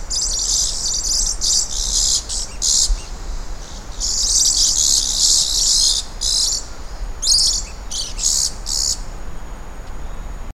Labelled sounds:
Cardinal Lory (Pseudeos cardinalis)
- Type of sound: perched birds